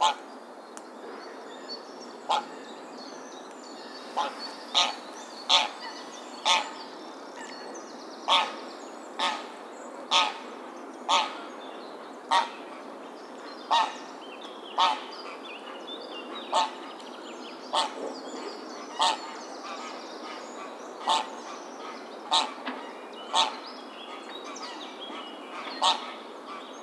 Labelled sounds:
Greylag Goose (Anser anser)